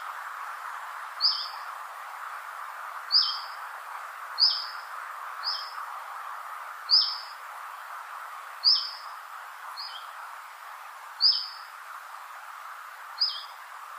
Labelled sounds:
Common Chiffchaff (Phylloscopus collybita)
- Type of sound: call